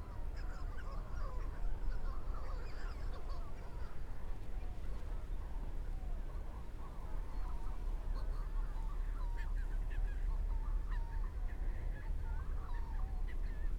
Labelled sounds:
Manx Shearwater (Puffinus puffinus)
- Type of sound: call